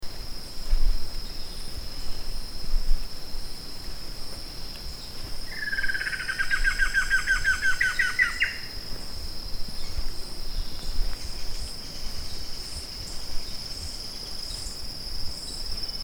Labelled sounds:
Giant Antshrike (Batara cinerea)
- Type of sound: song
- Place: Mesada de Colmenas, PN Calilegua, Jujuy, Argentina
- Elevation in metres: 100
- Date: 2013-01-26 13:00